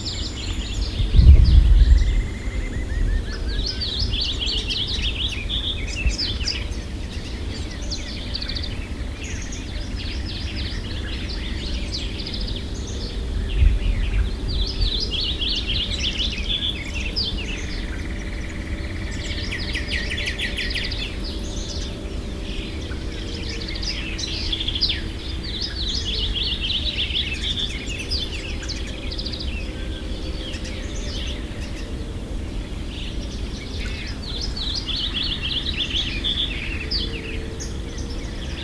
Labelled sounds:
Southern Yellowthroat (Geothlypis velata)
- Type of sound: song